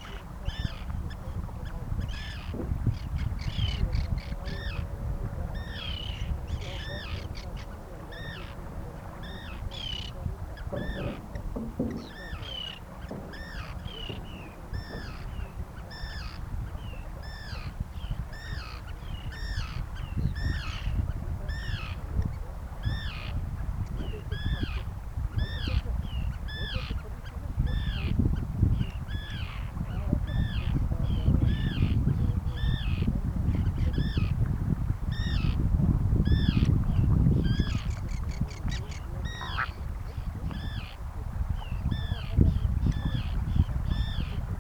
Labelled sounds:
Common Tern (Sterna hirundo)
- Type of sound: flight call